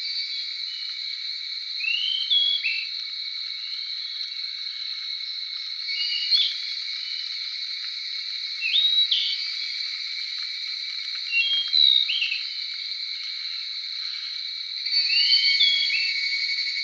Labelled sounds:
Ryukyu Flycatcher (Ficedula owstoni)
- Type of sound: song